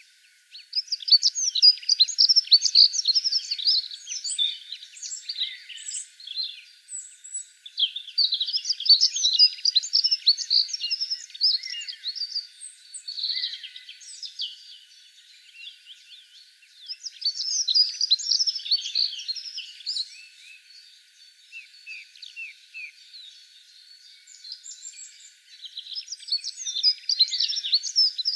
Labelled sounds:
Dunnock (Prunella modularis)
- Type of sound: song